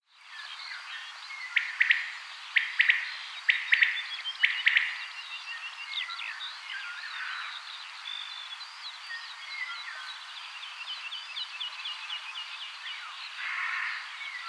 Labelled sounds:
Common Quail (Coturnix coturnix)
- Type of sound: song
- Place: Potsdam-Mittelmark (near Planebruch), Brandenburg, Germany
- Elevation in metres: 40
- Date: 2022-06-06 06:00